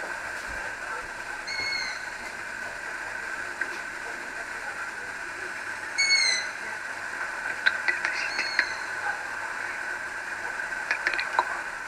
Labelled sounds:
Long-eared Owl (Asio otus)
- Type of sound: begging call